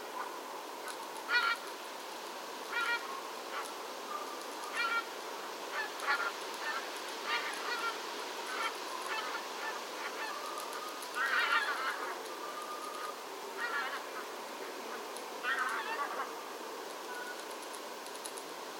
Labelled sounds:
Pink-footed Goose (Anser brachyrhynchus)
- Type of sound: nocturnal flight call